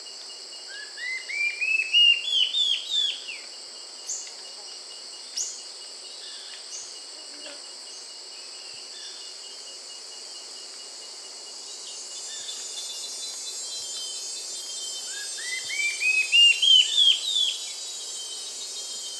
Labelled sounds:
Olivaceous Woodcreeper (Sittasomus griseicapillus)
- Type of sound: song
- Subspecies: amazonus
- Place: Reserva Natural Palmarí, Rio Javarí, AM, Brazil
- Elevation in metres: 80
- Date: 2020-10-03 09:30